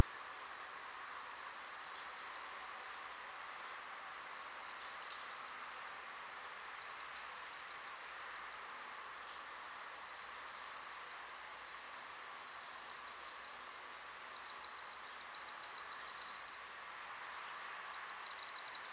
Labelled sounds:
Common Sandpiper (Actitis hypoleucos)
- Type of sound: flight call
- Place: Maarn, Utrechtse Heuvelrug, Utrecht, Netherlands
- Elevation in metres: 10
- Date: 2019-07-25 04:30